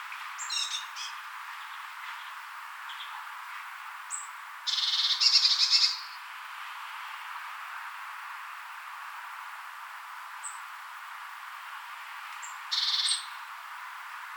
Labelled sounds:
Eurasian Blue Tit (Cyanistes caeruleus)
- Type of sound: alarm call, song
- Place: Augsburg, Vogelmauer 13, Germany
- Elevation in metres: 480
- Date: 2016-01-06 10:00
- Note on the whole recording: "song & alarm" -- in city-habitat..in a little garden -- sound was trapped